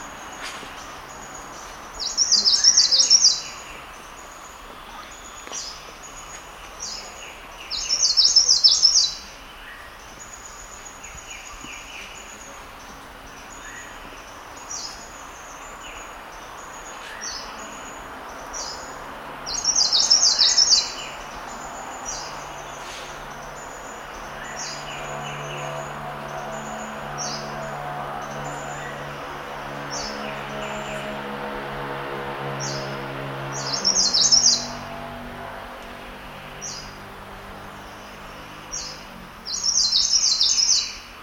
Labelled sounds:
Davison's Leaf Warbler (Phylloscopus intensior)
- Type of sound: song
- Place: KM 34.5 Trail, Doi Inthanon National Park, Thailand
- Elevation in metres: 1600
- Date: 2020-01-19 09:30